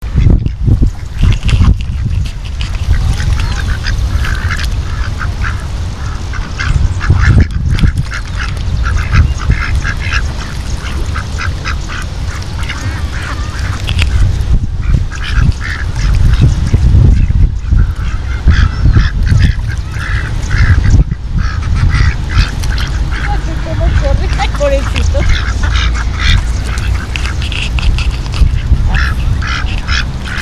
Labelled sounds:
Mallard (Anas platyrhynchos)
- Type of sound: call
- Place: Parque Timiza, Bogota, Colombia
- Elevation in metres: 2550
- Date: 2008-09-22 11:00
- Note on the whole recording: Noteworthy feral population in South America